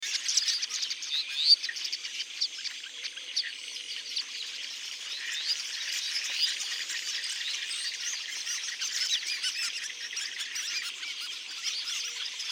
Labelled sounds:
Vieillot's Black Weaver (Ploceus nigerrimus)
- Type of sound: call
- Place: Kakum NP, Ghana
- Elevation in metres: 140
- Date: 2017-11-06 06:41